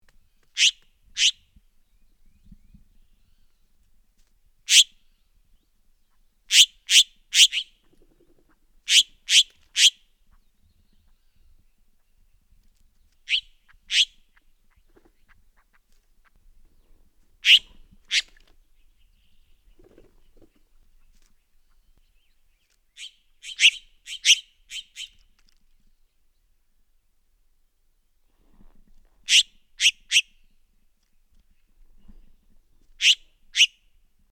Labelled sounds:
Mexican Jay (Aphelocoma wollweberi)
- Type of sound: call
- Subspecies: couchii
- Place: Boot Springs Trail, Big Bend National Park, Brewster Co., Texas, United States
- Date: 2009-05-18 09:00